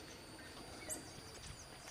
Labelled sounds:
Black-faced Tanager (Schistochlamys melanopis)
- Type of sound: call, flight call
- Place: Lixão de Firminópolis, State of Goiás, Brazil
- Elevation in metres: 700
- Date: 2024-02-12 7:02